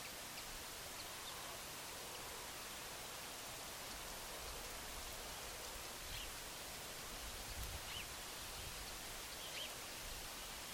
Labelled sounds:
Spanish Sparrow (Passer hispaniolensis)
- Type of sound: call